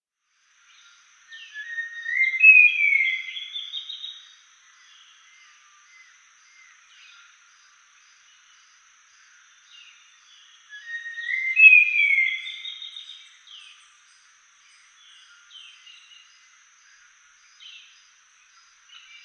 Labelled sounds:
Slate-colored Grosbeak (Saltator grossus)
- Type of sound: song
- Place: Pantiacolla Lodge, Madre de Dios, Peru
- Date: 2009-07-29 07:30
- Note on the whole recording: ID certainty 100%. (Archiv. tape 546 side A track 64 seq. A)